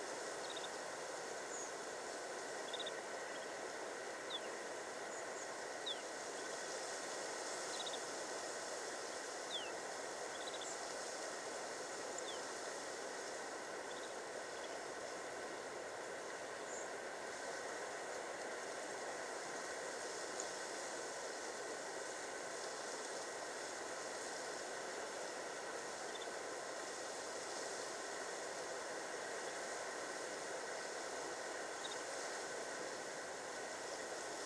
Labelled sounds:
Snow Bunting (Plectrophenax nivalis)
- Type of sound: nocturnal flight call